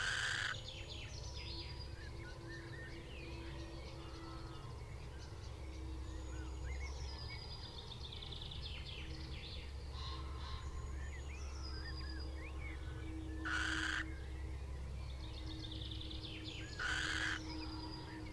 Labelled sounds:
Little Owl (Athene noctua)
- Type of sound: call